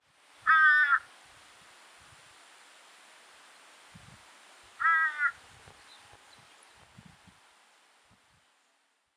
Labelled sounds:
Large-billed Crow (Corvus macrorhynchos)
- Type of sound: flight call
- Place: Pha Pong, Bolikhamsai, Laos
- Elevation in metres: 150
- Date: 2022-01-24 09:00